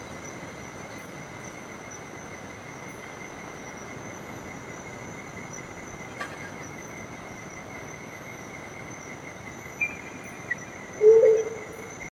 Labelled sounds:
Jamaican Owl (Asio grammicus)
- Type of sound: song